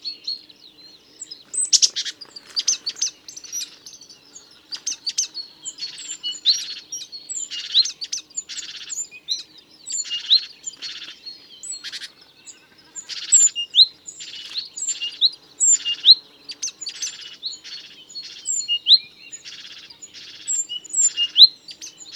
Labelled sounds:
Great Tit (Parus major)
- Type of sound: call